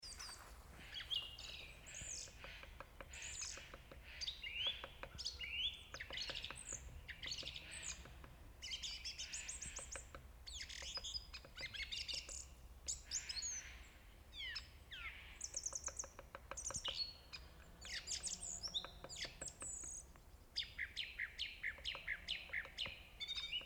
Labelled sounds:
Song Thrush (Turdus philomelos)
- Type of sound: song
- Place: Naturpark Stromberg-Heuchelberg, Baden-Württemberg, Germany
- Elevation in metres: 340
- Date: 2014-02-25